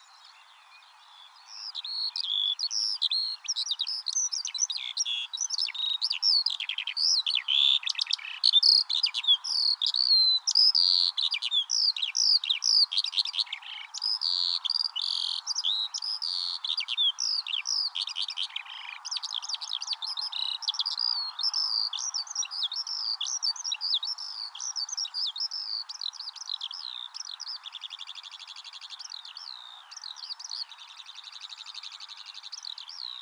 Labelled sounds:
Eurasian Skylark (Alauda arvensis)
- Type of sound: song
- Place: Réserve du GONm (near Saint-Sylvain), Calvados, Normandy, France
- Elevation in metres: 60
- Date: 2024-04-13 10:32